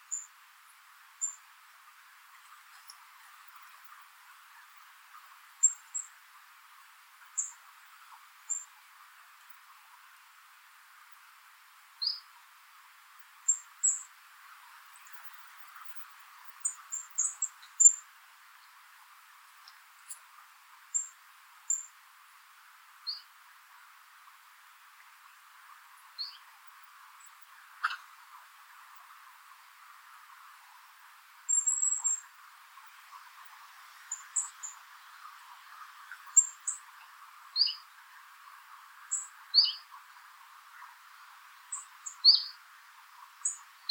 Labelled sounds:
Long-tailed Tit (Aegithalos caudatus)
- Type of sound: call